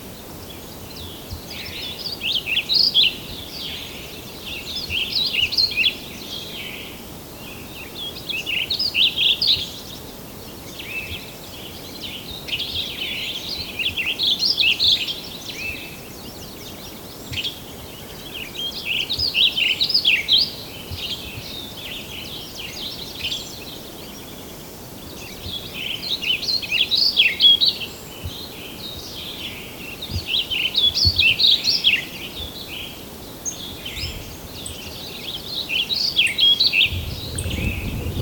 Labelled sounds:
Warbling Vireo (Vireo gilvus)
- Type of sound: song
- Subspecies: brewsteri
- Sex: male
- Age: adult
- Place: Bear Wallow Rd., Mount Lemmon, Pima County, Arizona, United States
- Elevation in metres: 2400
- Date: 2020-05-21 08:10
- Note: Normalized. Counter-singing with several other vireos above eye-level in spruce / pine montane habitat. Small stream from Bear Wallow Spring nearby